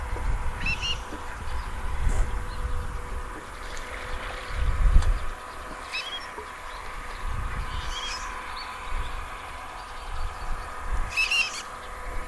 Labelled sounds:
Marbled Duck (Marmaronetta angustirostris)
- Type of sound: call
- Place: Racconigi, Cuneo, Piemonte, Italy
- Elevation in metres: 260
- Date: 2009-03-27 19:00
- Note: bird in captivity free to fly